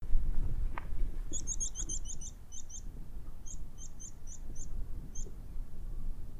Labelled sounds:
Meadow Pipit (Anthus pratensis)
- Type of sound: call
- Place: Gmina Żytno, Powiat radomszczański, Łódzkie, Poland
- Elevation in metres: 240
- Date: 2020-11-10 11:30